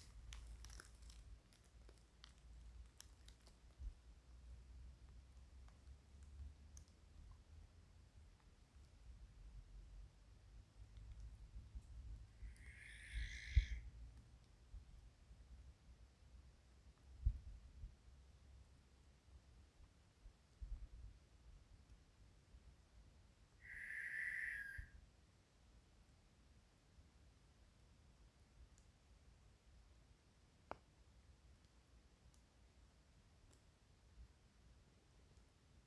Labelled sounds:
Western Barn Owl (Tyto alba)
- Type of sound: call